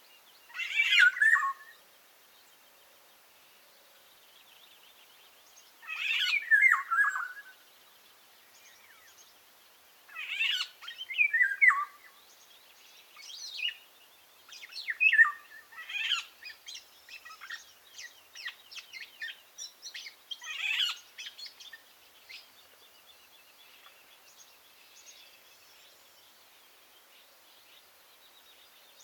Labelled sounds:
Eurasian Golden Oriole (Oriolus oriolus)
- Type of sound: song